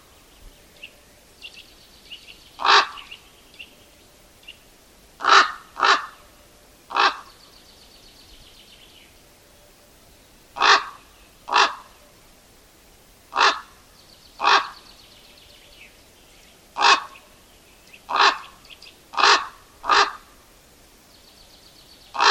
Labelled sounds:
Northern Raven (Corvus corax)
- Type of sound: call